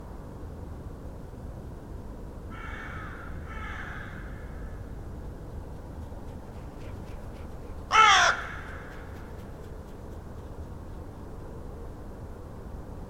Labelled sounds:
Carrion Crow (Corvus corone)
- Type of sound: call, flight call
- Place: Ferrol (cerca de Narón), A Coruña, Galicia, Spain
- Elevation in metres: 10
- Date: 2021-09-01 06:30